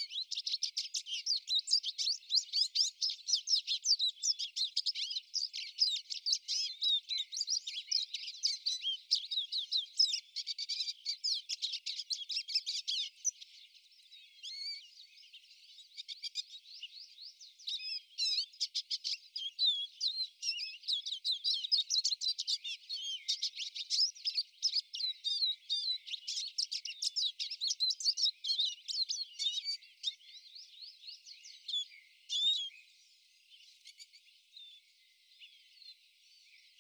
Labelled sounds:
Lesser Goldfinch (Spinus psaltria)
- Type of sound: song